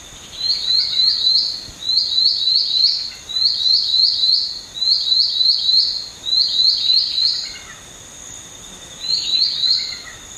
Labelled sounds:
Red-bellied Paradise Flycatcher (Terpsiphone rufiventer)
- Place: Bekomi, Lemboumbi-Leyou, Haut-Ogooue, Gabon
- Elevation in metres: 650
- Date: 2021-06-29 10:30
- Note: In an old secondary forest